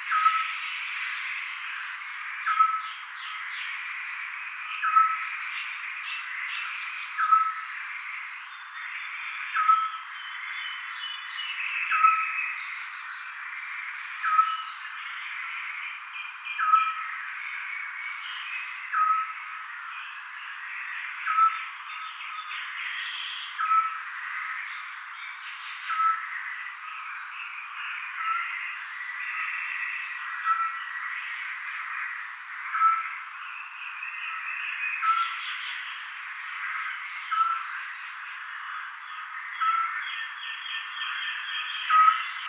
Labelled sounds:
Eurasian Scops Owl (Otus scops)
- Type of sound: song